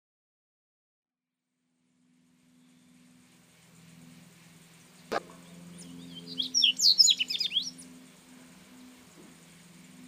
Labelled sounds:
Yellow-bellied Seedeater (Sporophila nigricollis)
- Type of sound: song
- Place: Reserva Natural la Primavera, Ibagué, Tolima, Colombia
- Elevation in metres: 1100
- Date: 2017-06-09 09:44